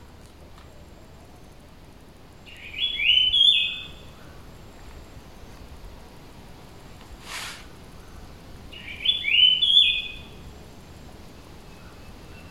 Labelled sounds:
White-chested Babbler (Pellorneum rostratum)
- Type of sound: song
- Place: Ban Bang Pat Mangroves, Sri Phang Nga Province, Thailand
- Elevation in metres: 10
- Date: 2021-03-24 10:30